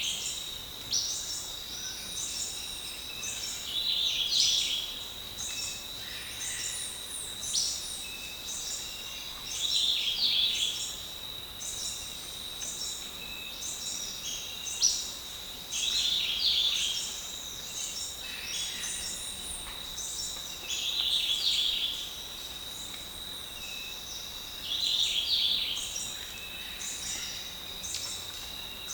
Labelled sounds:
Rufous-naped Greenlet (Pachysylvia semibrunnea)
- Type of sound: song